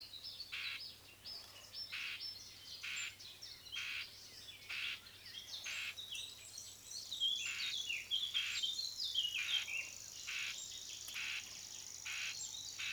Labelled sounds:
Common Whitethroat (Curruca communis)
- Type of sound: alarm call
- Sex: male
- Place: Neretas pagasts, Nereta Municipality, Latvia
- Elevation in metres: 100
- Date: 2017-07-24 06:51